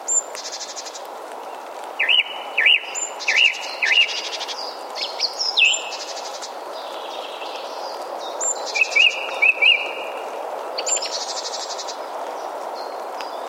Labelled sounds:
Song Thrush (Turdus philomelos)
- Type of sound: song